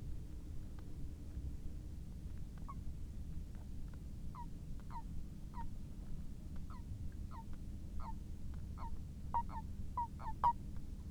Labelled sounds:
Common Toad (Bufo bufo)
- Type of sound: advertisement call